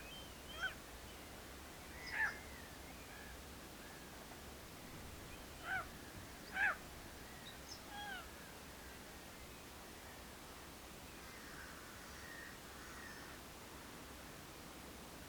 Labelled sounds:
Black-headed Gull (Chroicocephalus ridibundus)
- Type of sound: call